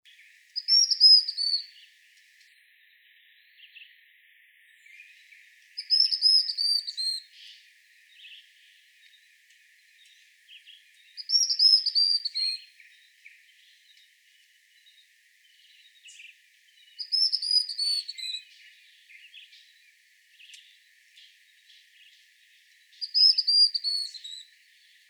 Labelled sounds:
Squamate Antbird (Myrmoderus squamosus)
- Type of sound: song
- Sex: male
- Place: Ana Dias, Peruíbe, São Paulo, Brazil
- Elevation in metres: 10
- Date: 2016-12-06 09:30